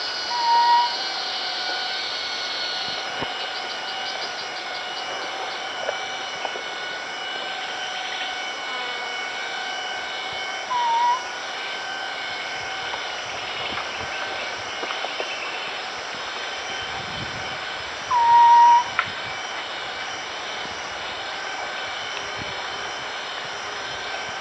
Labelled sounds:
Green Broadbill (Calyptomena viridis)
- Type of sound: call
- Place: Andulau Forest Reserve, Belait, Brunei
- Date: 2021-05-24 09:56
- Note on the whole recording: Low pass filter at 3khz. Acknowledgements: I took this sound recording during a fieldwork as a member of the Avian Evolution Lab from the National University of Singapore. Also thanks to Laura and Ulmar for coordinating the fieldwork